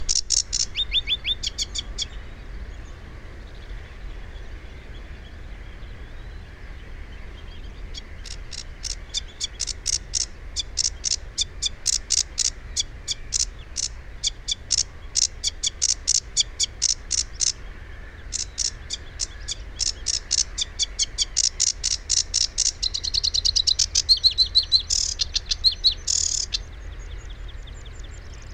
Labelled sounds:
Sedge Warbler (Acrocephalus schoenobaenus)
- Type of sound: song
- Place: Ireland (near Tacumshane), Wexford, County Wexford, Ireland
- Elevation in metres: 0
- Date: 2021-06-23 18:00